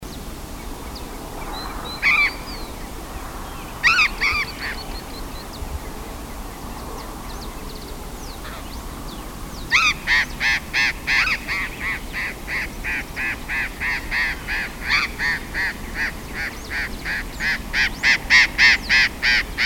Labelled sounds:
Burrowing Parrot (Cyanoliseus patagonus)
- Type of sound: call
- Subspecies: andinus
- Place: Tucumán: Quilmes road, Argentina
- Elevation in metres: 1777
- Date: 2019-11-05 07:29
- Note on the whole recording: pair on wire, at very end taking off